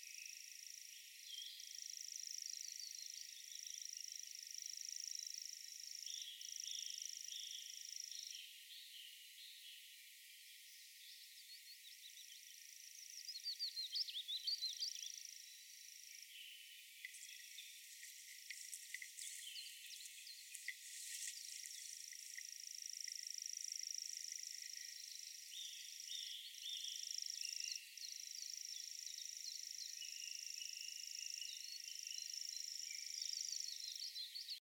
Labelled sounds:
Common Grasshopper Warbler (Locustella naevia)
- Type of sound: song